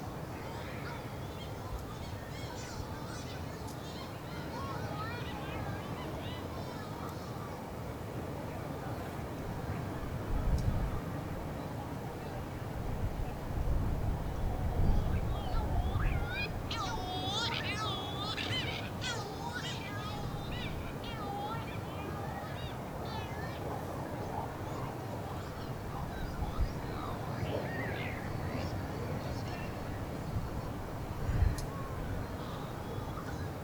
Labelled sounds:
Scopoli's Shearwater (Calonectris diomedea)